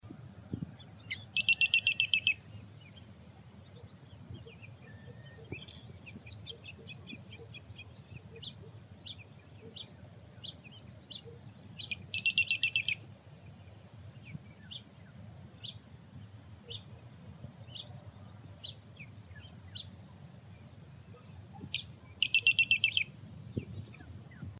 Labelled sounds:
Grey-breasted Crake (Laterallus exilis)
- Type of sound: call
- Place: Rio Aguapeú, Mongaguá, São Paulo, Brazil
- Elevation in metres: 10
- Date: 2016-12-23 06:30